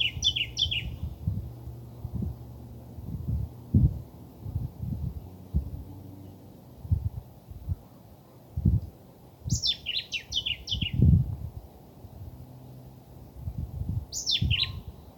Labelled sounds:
Lemon-bellied Flyrobin (Microeca flavigaster)
- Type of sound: song